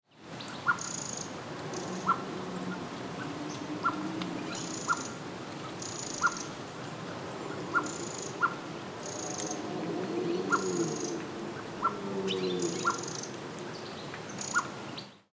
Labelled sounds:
Common Blackbird (Turdus merula)
- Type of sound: alarm call
- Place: Poland
- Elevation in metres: 110
- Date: 2020-09-20 7:00
- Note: Rutting season of Red Deer in the background